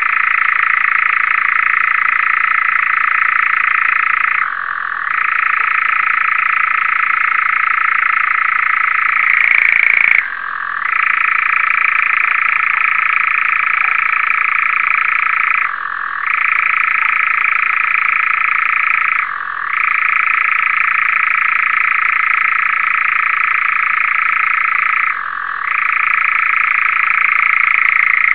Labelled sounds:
European Nightjar (Caprimulgus europaeus)
- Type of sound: song